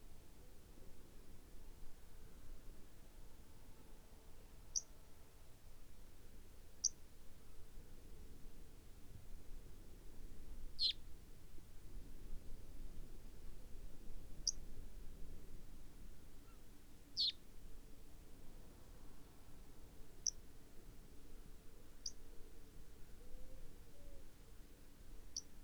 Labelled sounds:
Corn Bunting (Emberiza calandra)